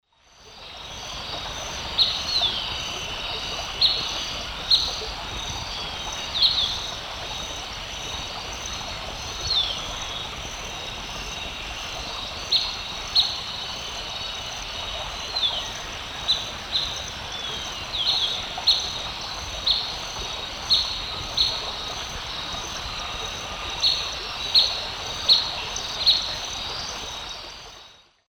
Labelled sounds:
Blackish Pewee (Contopus nigrescens)
- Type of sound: call
- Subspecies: nigrescens
- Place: Morona-Santiago: Taisha, Ecuador
- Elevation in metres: 400